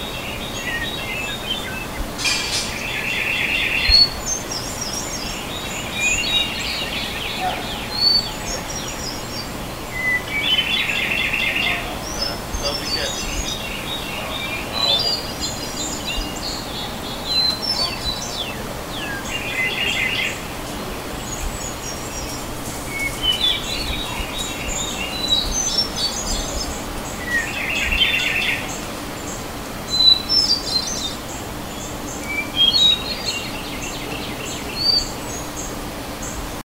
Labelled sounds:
Hermit Thrush (Catharus guttatus)
- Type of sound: song